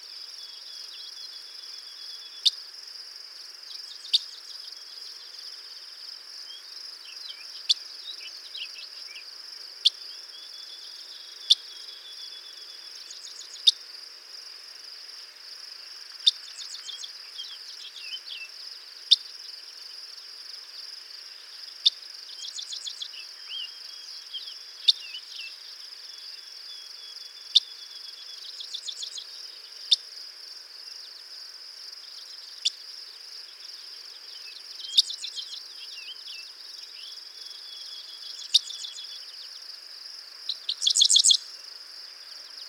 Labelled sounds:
Dickcissel (Spiza americana)